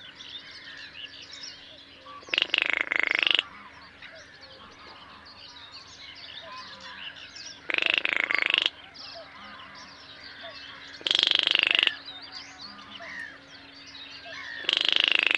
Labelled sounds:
Baillon's Crake (Zapornia pusilla)
- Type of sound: song